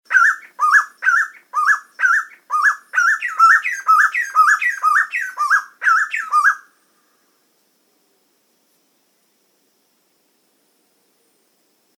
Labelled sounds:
Chestnut Wood Quail (Odontophorus hyperythrus)
- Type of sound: song
- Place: RNA Arrierito Anioqueño, Colombia
- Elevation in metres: 1600
- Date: 2013-03-19
- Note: started recording during call, did not get the start